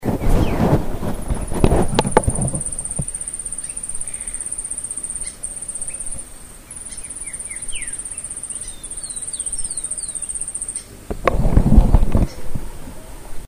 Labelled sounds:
Gilded Sapphire (Hylocharis chrysura)
- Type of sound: song
- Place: Estancia La Sirena, Ruta 40 y 42, San Martin, Corrientes, Argentina
- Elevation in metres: 40
- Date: 2011-11-27